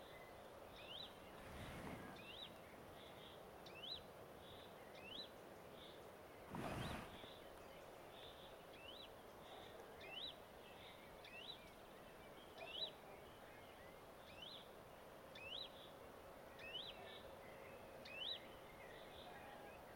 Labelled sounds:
Western Bonelli's Warbler (Phylloscopus bonelli)
- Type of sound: call
- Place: Neuville-sur-Seine, Aube, Grand Est, France
- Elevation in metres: 300
- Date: 2018-06-17 06:00